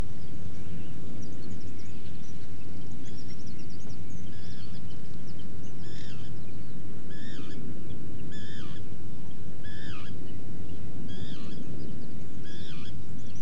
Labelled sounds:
Common Tern (Sterna hirundo)
- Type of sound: flight call
- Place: Carne, Wexford, County Wexford, Ireland
- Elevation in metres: 0
- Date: 2022-07-18 07:30